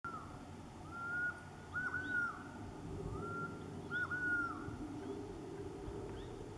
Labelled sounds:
Golden-headed Quetzal (Pharomachrus auriceps)
- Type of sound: song
- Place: Murillo, Tolima, Colombia
- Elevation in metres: 2800
- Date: 2014-05-23 15:00